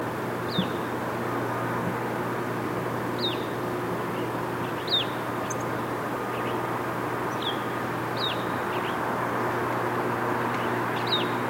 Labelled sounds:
Evening Grosbeak (Hesperiphona vespertina)
- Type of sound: call, flight call
- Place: Big Bear City Hal, San Bernardino County, California, United States
- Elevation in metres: 2100
- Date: 2014-12-07 09:14
- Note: Type 1 evening grosbeaks. Recorded next to Big Bear City Hall in an area with ponderosa, lodgepole, and sugar pine, incense cedar, junipers, poplars, willows, cottonwoods, and some exotics. Birds seen only in flight, but also heard from the tops of nearby trees. Equipment: Olympus LS-10 with a Telinga 22 inch dish and a Sennheiser ME62 microphone. Modifications to the file: cropped. Relatively loud noise from machinery and vehicle traffic on a nearby street is also audible